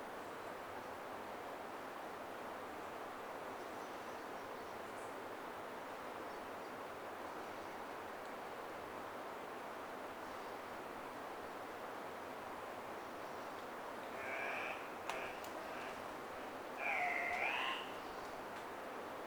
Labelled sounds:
Andean Cock-of-the-rock (Rupicola peruvianus)
- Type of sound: song